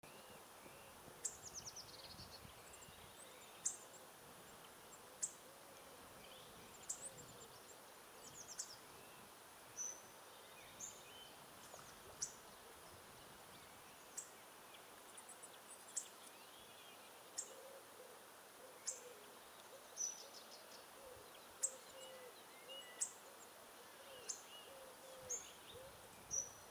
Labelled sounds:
Hawfinch (Coccothraustes coccothraustes)
- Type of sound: call
- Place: río jándula, sierra de andújar, jaén, andalucía, Spain
- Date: 2017-03-17